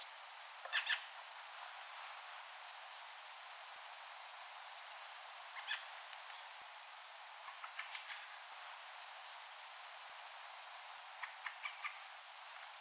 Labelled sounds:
Fieldfare (Turdus pilaris)
- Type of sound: call
- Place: Latrille, Pyrénées-Atlantiques, Aquitaine, France
- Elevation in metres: 200
- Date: 2023-03-27 12:00